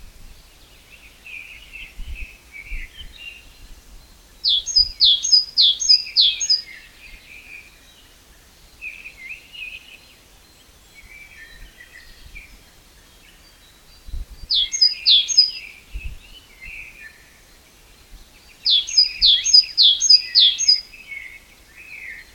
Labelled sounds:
Great Tit (Parus major)
- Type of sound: song